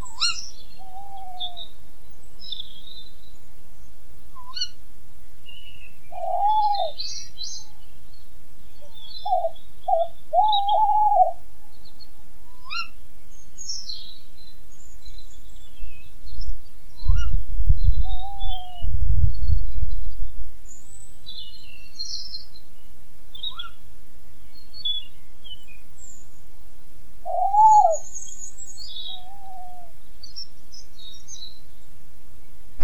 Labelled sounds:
Tawny Owl (Strix aluco)
- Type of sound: call